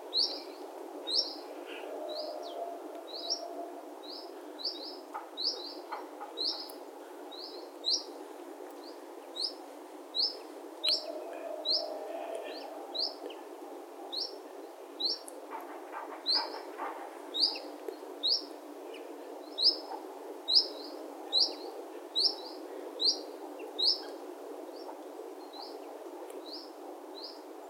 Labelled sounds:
Common Chiffchaff (Phylloscopus collybita)
- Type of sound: call